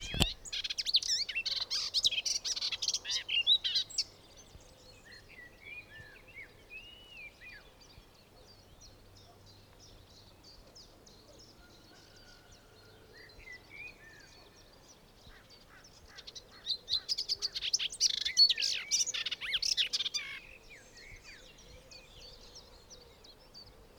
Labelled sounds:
Melodious Warbler (Hippolais polyglotta)
- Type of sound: song
- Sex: male
- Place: Pontorson, Manche, Normandie, France
- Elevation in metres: 10
- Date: 2020-04-19 08:30